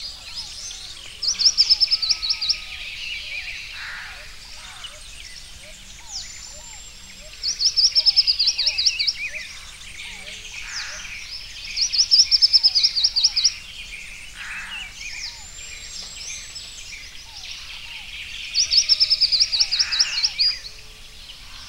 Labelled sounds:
Tropical Gnatcatcher (Polioptila plumbea)
- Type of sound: song
- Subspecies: atricapilla
- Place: West of Jeremoabo, Bahia, Brazil
- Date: 2004-01-25 06:30
- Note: ID certainty 90%. (Archiv. tape 301 side A track 30 seq. B)